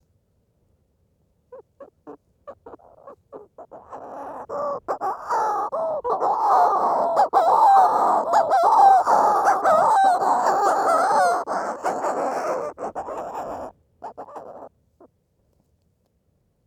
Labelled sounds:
Manx Shearwater (Puffinus puffinus)
- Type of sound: call
- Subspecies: puffinus
- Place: Skokholm Island, Pembrokeshire, Wales, United Kingdom
- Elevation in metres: 30
- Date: 2016-05-17 22:30
- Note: call inside burrow, very close; mic placed in burrow under guidance of warden